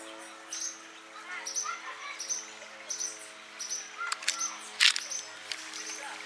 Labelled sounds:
Spotted Tody-Flycatcher (Todirostrum maculatum)
- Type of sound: song
- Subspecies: signatum
- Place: Iquitos, Maynas, Loreto, Peru
- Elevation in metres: 90
- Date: 2017-01-18 15:30